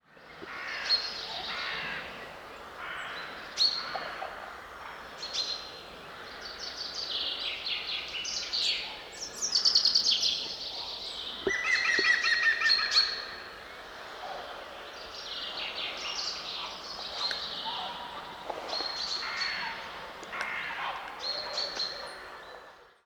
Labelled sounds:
European Green Woodpecker (Picus viridis)
- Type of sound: call, song
- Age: adult
- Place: Dyreborg Skov, Faaborg, Faaborg-Midtfyn Municipality, Region of Southern Denmark, Denmark
- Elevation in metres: 10
- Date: 2023-02-28 10:00